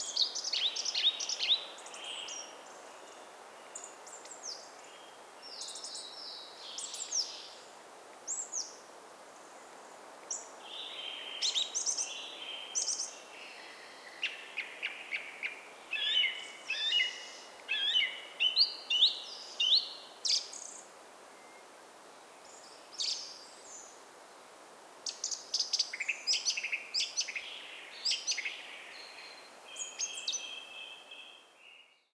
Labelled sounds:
Song Thrush (Turdus philomelos)
- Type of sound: song